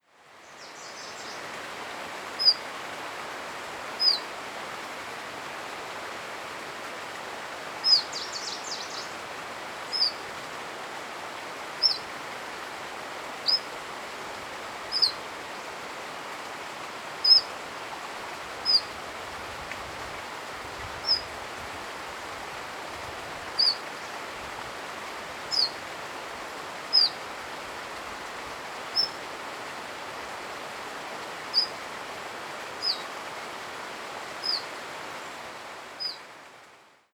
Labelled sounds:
Mountain Chiffchaff (Phylloscopus sindianus)
- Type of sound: call
- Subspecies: lorenzii
- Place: Şenyuva, Çamlıhemşin, Rize, Turkey
- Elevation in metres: 1100
- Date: 2009-08-10 09:00
- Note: Zoom H2. High pass filter (1500Hz, 6dB) and fade in/fade out with Audacity